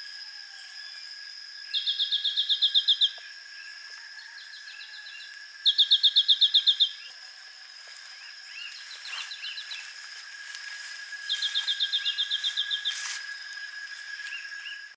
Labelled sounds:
Tropical Gnatcatcher (Polioptila plumbea)
- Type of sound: song